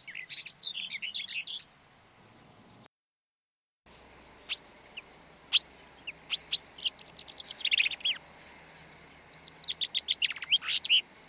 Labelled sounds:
Red-backed Shrike (Lanius collurio)